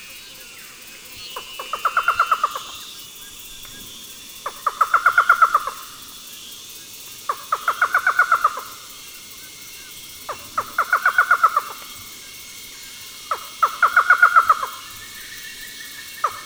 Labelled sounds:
Cryptic Forest Falcon (Micrastur mintoni)